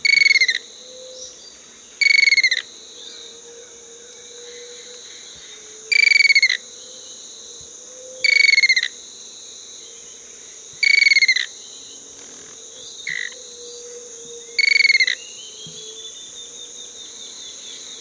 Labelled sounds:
White-bellied Pygmy Tyrant (Myiornis albiventris)